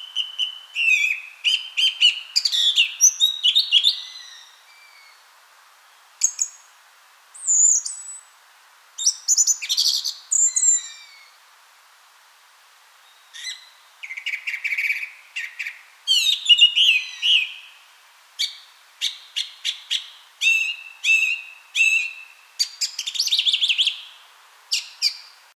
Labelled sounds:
Song Thrush (Turdus philomelos)
- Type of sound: song